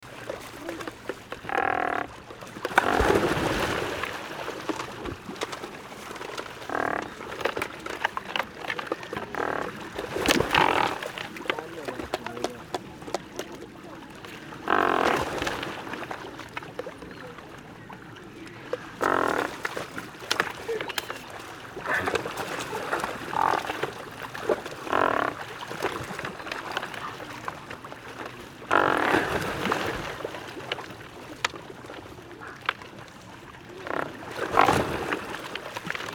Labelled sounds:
Great White Pelican (Pelecanus onocrotalus)
- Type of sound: call
- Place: Lake Ziway, Ethiopia
- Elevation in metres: 1600
- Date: 2014-12-27 14:30
- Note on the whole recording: calls from a large group of birds on a large pool of water separated from the main lake, given as they were fed fish by a local. The loud splashing occurs every time a fish was thrown at the group and they would all lunge for it